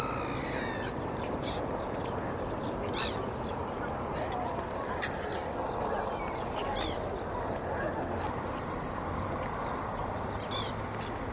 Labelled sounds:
Black-headed Gull (Chroicocephalus ridibundus)
- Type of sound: call
- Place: Estuário do Âncora, Caminha, Viana do Castelo, Portugal
- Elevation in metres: 0
- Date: 2022-08-07 10:10